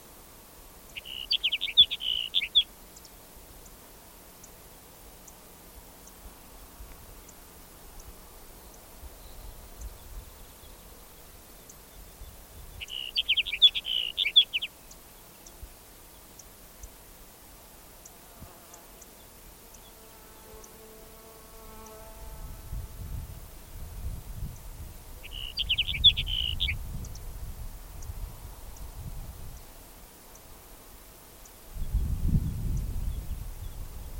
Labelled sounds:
Sagebrush Sparrow (Artemisiospiza nevadensis)